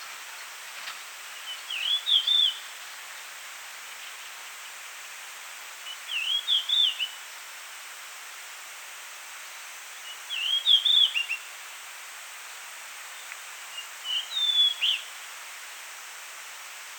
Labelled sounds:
Blue Rock Thrush (Monticola solitarius)
- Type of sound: song